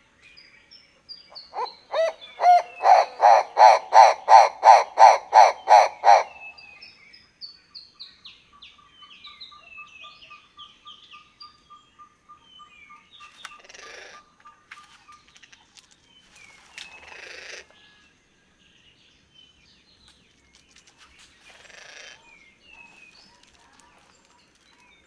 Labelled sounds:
Livingstone's Turaco (Tauraco livingstonii)
- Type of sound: song